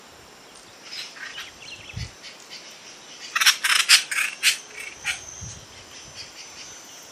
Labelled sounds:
Black-crowned Tityra (Tityra inquisitor)
- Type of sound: flight call, song
- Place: Estreito, Maranhão Fazenda Posse, Brazil
- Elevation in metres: 300
- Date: 2019-07-16 8:57